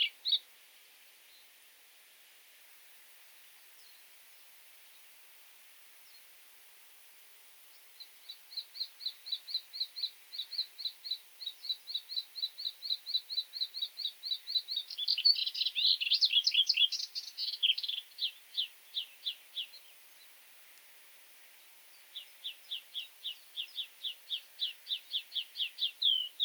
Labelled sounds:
Melodious Warbler (Hippolais polyglotta)
- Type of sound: song